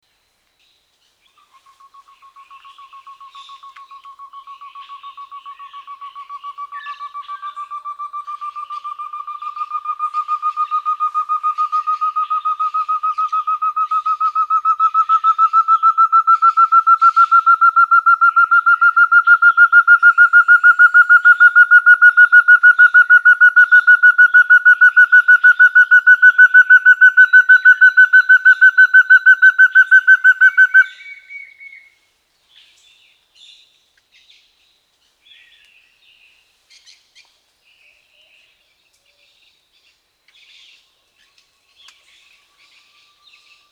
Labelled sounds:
Cryptic Antthrush (Chamaeza meruloides)
- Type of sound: song
- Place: Sendero Tres Picos, Parque Nacional do Itatiaia, Rio de Janeiro, Brazil
- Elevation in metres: 850
- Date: 2015-11-22 10:30
- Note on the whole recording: songs from a bird on the ground in very dense undergrowth of tall forest on a steep slope, in response to playback